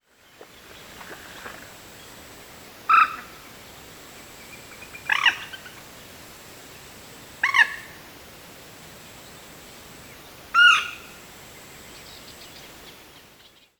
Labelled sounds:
Common Moorhen (Gallinula chloropus)
- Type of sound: call
- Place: Marjal dels Moros (Sagunt), Valencia, Comunidad Valenciana, Spain
- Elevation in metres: 0
- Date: 2020-06-30 11:23